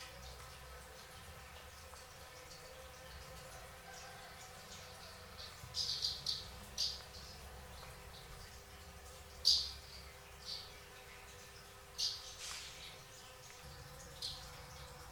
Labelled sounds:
Eurasian Crag Martin (Ptyonoprogne rupestris)